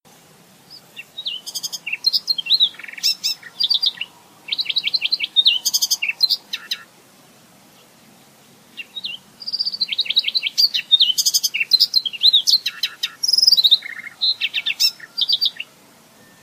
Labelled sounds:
Redthroat (Pyrrholaemus brunneus)
- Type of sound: song
- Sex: male
- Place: West MacDonnell National Park, Northern Territory, Australia
- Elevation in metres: 600
- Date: 2014-04-19 08:30
- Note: noise filtered; calling from low branches in mulga shrubland